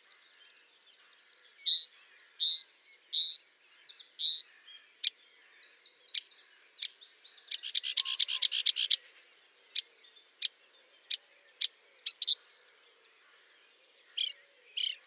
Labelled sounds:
Marsh Warbler (Acrocephalus palustris)
- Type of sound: song